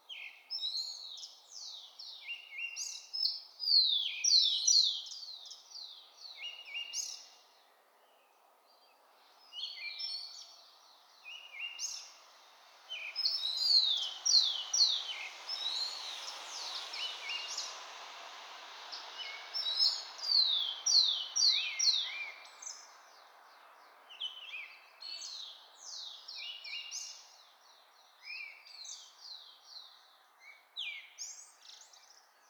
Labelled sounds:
Rufous-collared Sparrow (Zonotrichia capensis)
- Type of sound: song